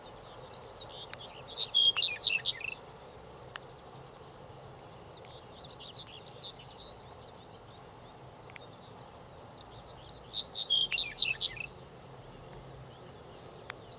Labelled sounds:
Black-headed Bunting (Emberiza melanocephala)
- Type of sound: song